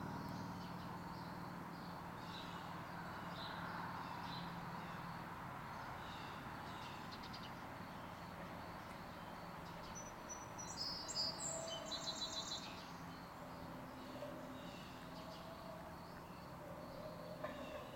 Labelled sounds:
Song Sparrow (Melospiza melodia)
- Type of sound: song